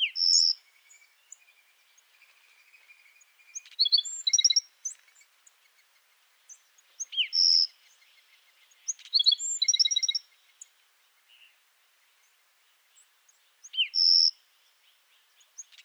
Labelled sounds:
Black-throated Sparrow (Amphispiza bilineata)
- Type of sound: song